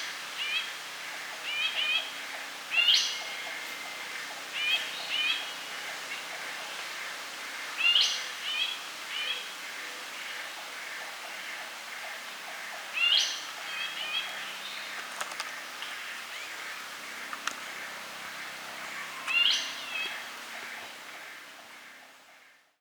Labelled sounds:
Olive Bulbul (Iole viridescens)
- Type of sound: song